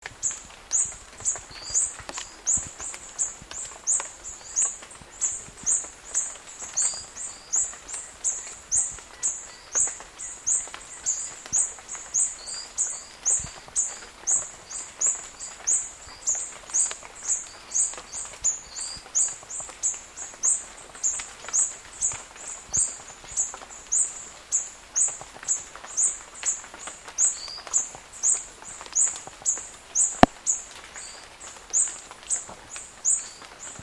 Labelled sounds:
Tawny-bellied Hermit (Phaethornis syrmatophorus)
- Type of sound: song
- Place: ECOAN Lodge, Abra Patricia, San Martin, Peru
- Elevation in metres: 1900
- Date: 2008-05-17 00:30